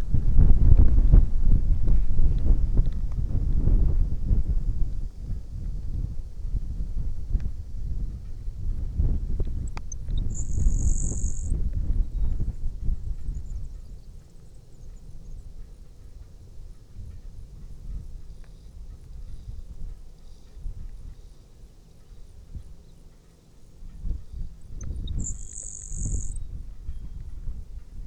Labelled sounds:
Grasshopper Sparrow (Ammodramus savannarum)
- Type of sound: song